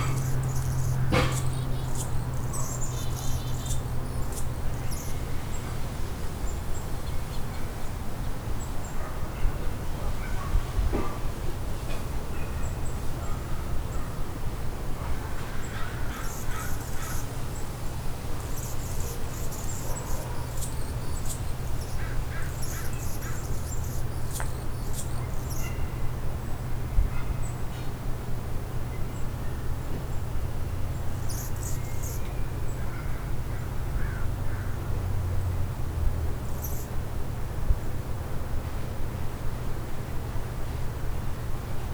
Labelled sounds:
Anna's Hummingbird (Calypte anna)
- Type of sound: song